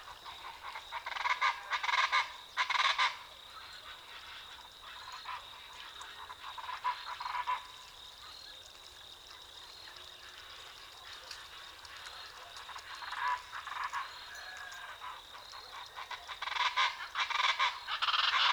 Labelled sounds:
West Mexican Chachalaca (Ortalis poliocephala)
- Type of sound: song